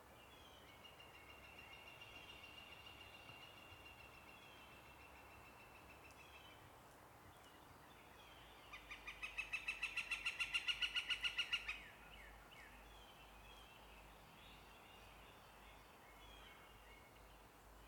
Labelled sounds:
Northern Flicker (Colaptes auratus)
- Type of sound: call